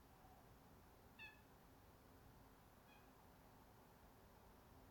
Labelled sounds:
Eurasian Coot (Fulica atra)
- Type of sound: nocturnal flight call
- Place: Great Britain (near Ashton-in-Makerfield), Greater Manchester, England, United Kingdom
- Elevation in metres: 50
- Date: 2021-04-09 22:16
- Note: recorded on unattended Olympus LS-P4 in suburban garden